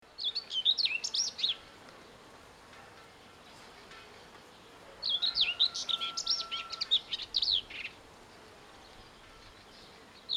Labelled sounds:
Common Whitethroat (Curruca communis)
- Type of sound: song
- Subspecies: communis
- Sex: male
- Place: Toky, Pidvolochys'kyi district, Ternopil's'ka oblast, Ukraine
- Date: 2017-05-05 12:36